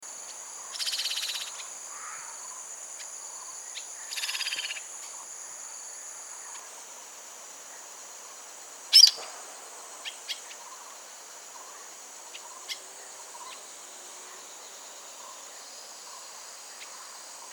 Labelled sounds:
Rufous-bellied Swallow (Cecropis badia)
- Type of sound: call
- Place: Base of Old road to Fraser's Hill. The Gap, Pahang, Malaysia
- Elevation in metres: 900
- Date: 2016-08-29 18:32